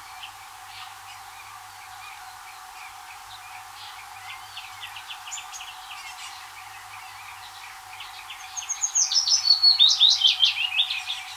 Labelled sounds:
Willow Warbler (Phylloscopus trochilus)
- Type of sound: song